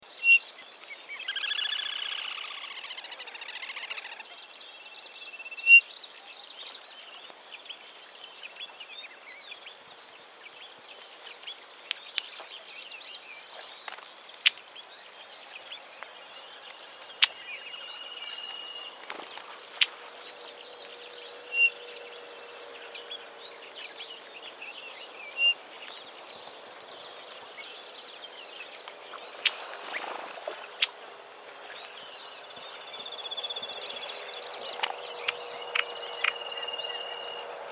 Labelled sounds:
Chinspot Batis (Batis molitor)
- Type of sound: call
- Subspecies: puella
- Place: Arusha National Park, Small Momela Lake, Arumeru, Arusha Region, Tanzania
- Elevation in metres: 1400
- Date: 2017-11-10 12:33
- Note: Two call types given by male